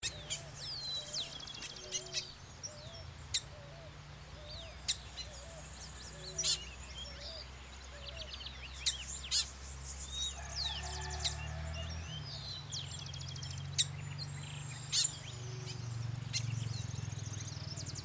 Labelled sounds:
Black-and-white Seedeater (Sporophila luctuosa)
- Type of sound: call
- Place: Fusagasugá, Cundinamarca, Colombia
- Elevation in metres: 2100
- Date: 2023-03-04 7:00